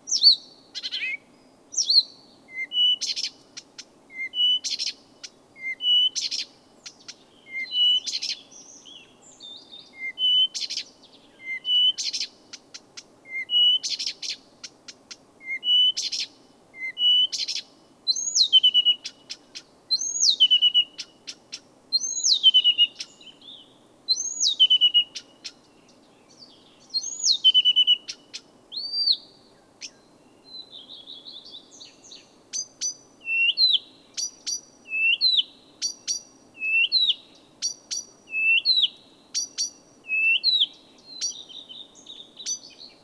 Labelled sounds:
Blyth's Reed Warbler (Acrocephalus dumetorum)